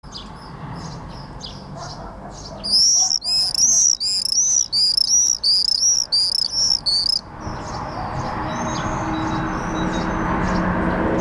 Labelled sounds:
Common Swift (Apus apus)
- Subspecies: apus